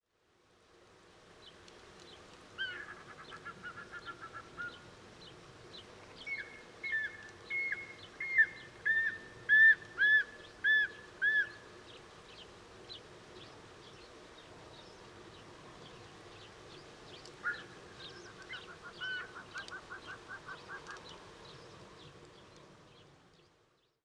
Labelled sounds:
Bonelli's Eagle (Aquila fasciata)
- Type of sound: call, flight call
- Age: adult
- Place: Vega de Toledo (near Toledo), Toledo, Castile-La Mancha, Spain
- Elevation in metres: 440
- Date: 2023-04-07 15:00
- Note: Eagle flying over breeding area. (I don´t indicate the exact location to protect the species from possible disturbances)